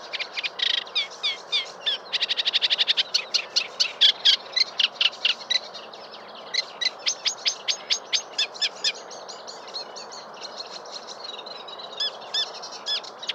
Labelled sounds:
Eurasian Reed Warbler (Acrocephalus scirpaceus)
- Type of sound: song